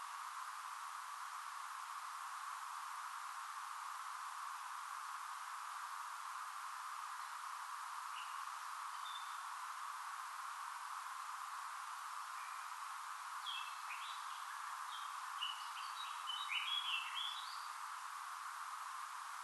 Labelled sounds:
Eurasian Blackcap (Sylvia atricapilla)
- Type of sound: song